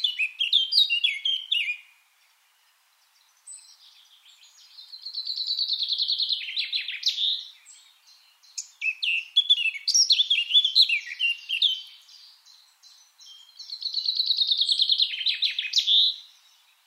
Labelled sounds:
Eurasian Blackcap (Sylvia atricapilla)
- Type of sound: song